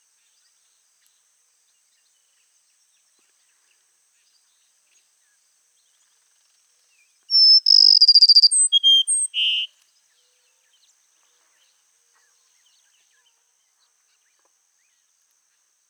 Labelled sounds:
Cassin's Sparrow (Peucaea cassinii)
- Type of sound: song